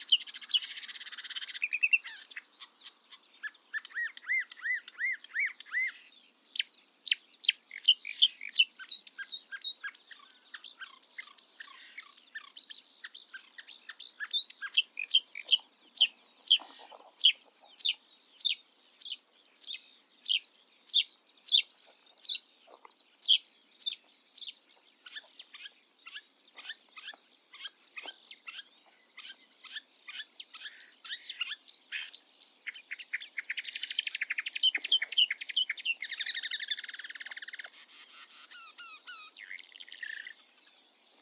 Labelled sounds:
Marsh Warbler (Acrocephalus palustris)
- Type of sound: song